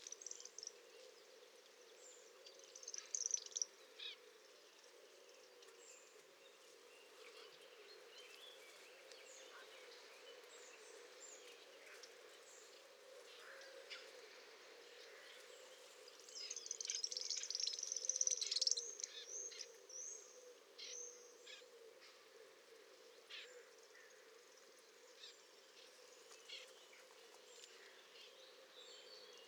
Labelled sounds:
Common Grasshopper Warbler (Locustella naevia)